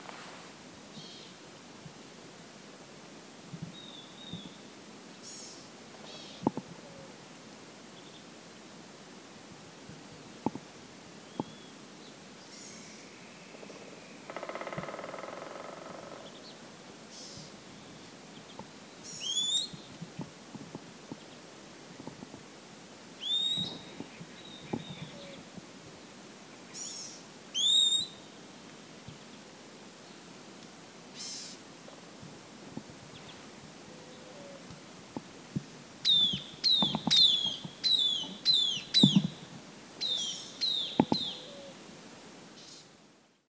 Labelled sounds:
Southern Beardless Tyrannulet (Camptostoma obsoletum)